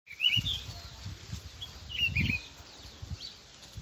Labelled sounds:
Cape Robin-Chat (Cossypha caffra)
- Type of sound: song
- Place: Arusha, Wilaya ya Arusha, Mkoa wa Arusha, Tanzania
- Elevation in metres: 1400
- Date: 2020-08-28